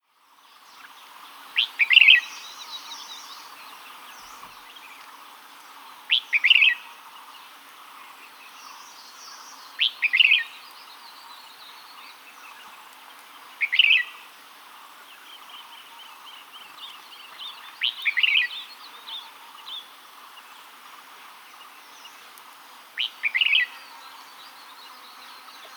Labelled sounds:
Red-whiskered Bulbul (Pycnonotus jocosus)
- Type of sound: song
- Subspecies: pattani
- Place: KM34.5 Ridge Fork, Doi Inthanon National Park, Thailand
- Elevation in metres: 1600
- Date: 2021-03-25 08:18